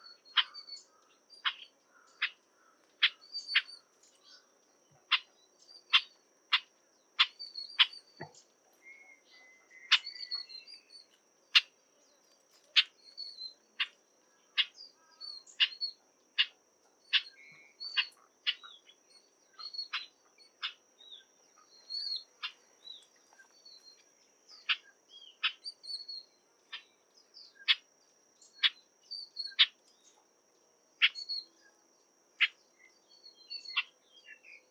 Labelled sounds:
Siberian Rubythroat (Calliope calliope)
- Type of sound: call
- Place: Mai Po Nature Reserve, New Territories, Hong Kong, China
- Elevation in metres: 5
- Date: 2021-11-12 10:30
- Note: Mangrove edge. Noise reduction, 12db HP filter at 500Hz